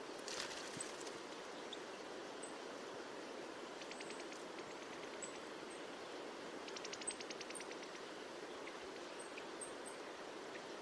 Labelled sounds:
Hazel Grouse (Tetrastes bonasia)
- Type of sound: call